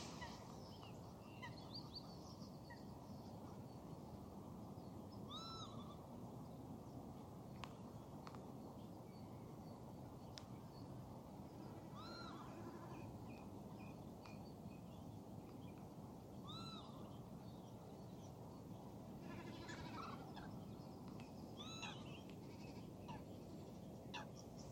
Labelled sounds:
Common Snipe (Gallinago gallinago)
- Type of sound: call